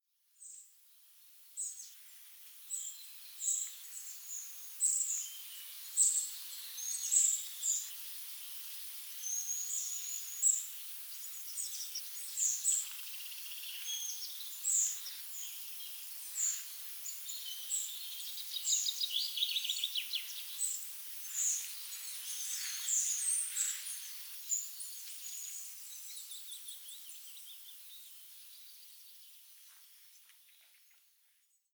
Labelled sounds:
Eurasian Nuthatch (Sitta europaea)
- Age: juvenile
- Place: Soest, Soest, Utrecht, Netherlands
- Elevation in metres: 30
- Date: 2019-06-05 06:25